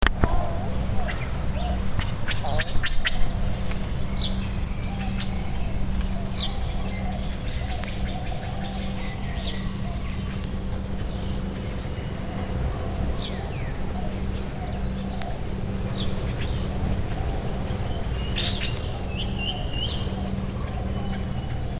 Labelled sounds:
Streak-eared Bulbul (Pycnonotus conradi)
- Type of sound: call
- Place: Nai Yang Beach National Park, Thailand
- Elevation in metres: 0
- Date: 2011-04-28